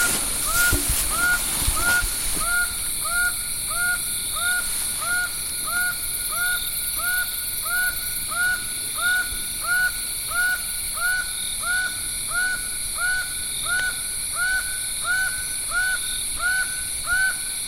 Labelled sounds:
Laughing Falcon (Herpetotheres cachinnans)
- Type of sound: song
- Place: Guaduas, Cundinamarca, Colombia
- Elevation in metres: 1000
- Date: 2017-02-11 18:30
- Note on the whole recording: A single individual was seen and heard on forest edge in a small fragment of secundary growth. Recording distance was probably 10 meters